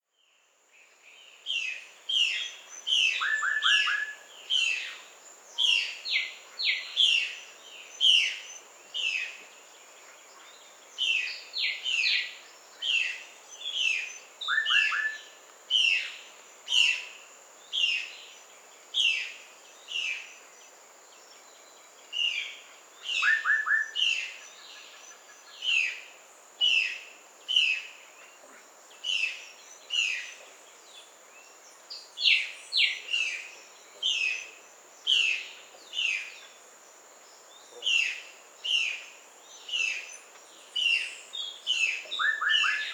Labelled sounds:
Solitary Cacique (Cacicus solitarius)
- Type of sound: song
- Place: Bosque El Algarrobo, Vereda San Pedro, Tamara, Casanare, Colombia
- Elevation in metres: 560
- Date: 2015-03-23 07:45